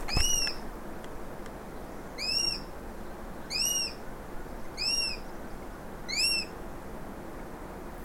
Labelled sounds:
Plain-breasted Hawk (Accipiter ventralis)
- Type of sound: call, whine
- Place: Volcan Sangay trail, Provincia de Chimborazo, Ecuador
- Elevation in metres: 3400
- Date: 2017-01-15 07:30